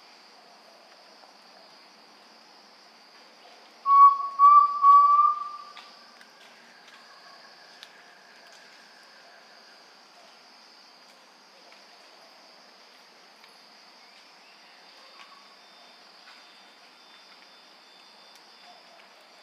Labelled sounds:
Undulated Tinamou (Crypturellus undulatus)
- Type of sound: song